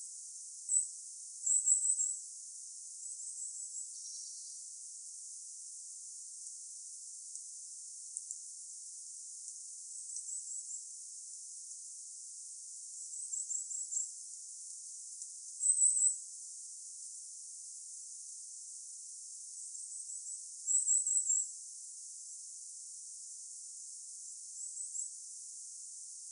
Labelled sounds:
Goldcrest (Regulus regulus)
- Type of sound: call